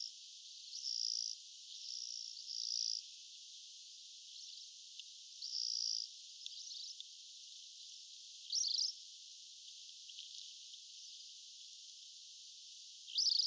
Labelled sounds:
Madagascar Lark (Eremopterix hova)
- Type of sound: call, flight call
- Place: Menabe, Toliara, Madagascar
- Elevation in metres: 50
- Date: 2015-11-23 10:00